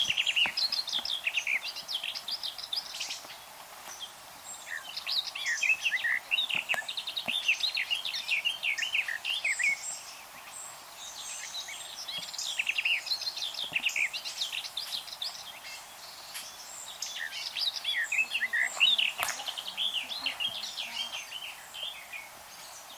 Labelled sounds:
Garden Warbler (Sylvia borin)
- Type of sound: song
- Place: Alhagen våtmark, Nynäshamn, Södermanland, Sweden
- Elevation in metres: 10
- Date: 2014-07-22 06:30